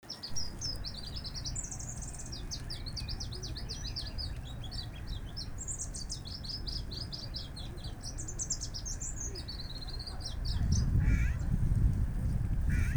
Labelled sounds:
Pallas's Leaf Warbler (Phylloscopus proregulus)
- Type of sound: song
- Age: adult
- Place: 国权北路国秀路 (near Shanghai), Shang Hai Shi, China
- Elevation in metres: 0
- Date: 2022-03-23 13:21